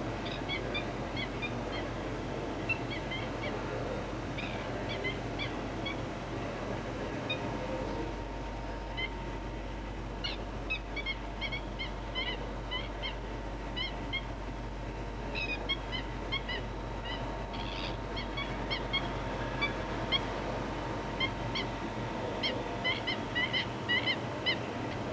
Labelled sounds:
Black-winged Stilt (Himantopus himantopus)
- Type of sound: nocturnal flight call